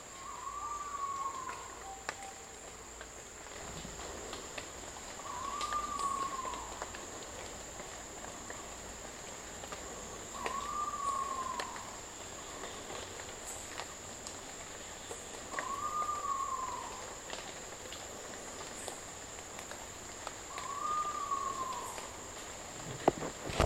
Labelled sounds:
Pheasant Pigeon (Otidiphaps nobilis)
- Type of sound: call